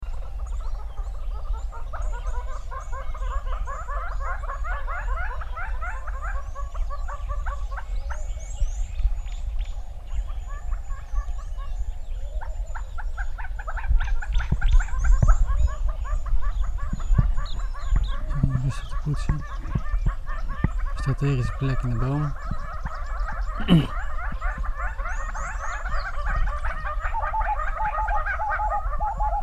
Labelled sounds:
Northern Red-billed Hornbill (Tockus erythrorhynchus)
- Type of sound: call
- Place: Niwadji, Extreme North, Cameroon
- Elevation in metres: 300
- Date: 1997-11-20 06:00